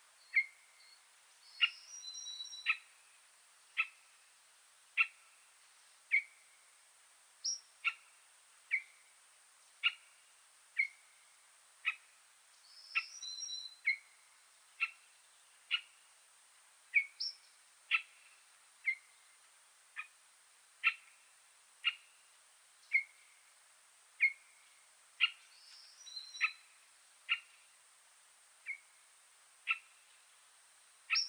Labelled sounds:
Bullock's Oriole (Icterus bullockii)
- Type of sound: alarm call